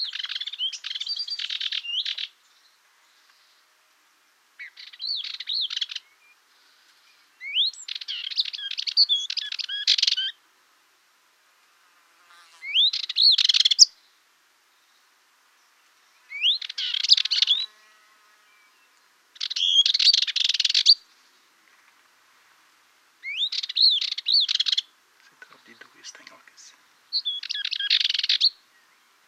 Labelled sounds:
Dartford Warbler (Curruca undata)
- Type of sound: song